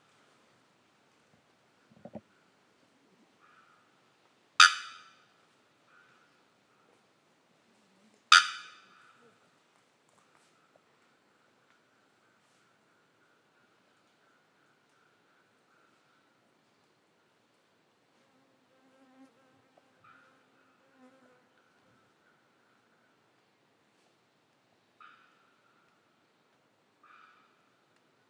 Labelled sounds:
Bearded Bellbird (Procnias averano)
- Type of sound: song